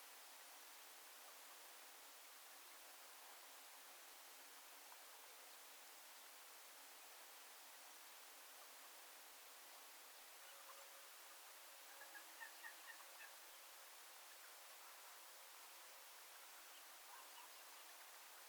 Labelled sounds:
Puna Pipit (Anthus brevirostris)
- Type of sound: song